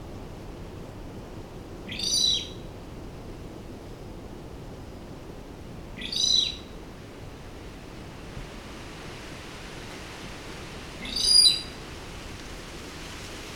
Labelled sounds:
Lord Howe Woodhen (Hypotaenidia sylvestris)
- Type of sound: call
- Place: Lord Howe Island, New South Wales, Australia
- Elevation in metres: 10
- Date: 2016-06-07 04:30
- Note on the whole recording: Lord Howe Woodhen calls at dusk, night and dawn. This individual was calling in the early morning and seemed to be the mascot of the Somerset Apartments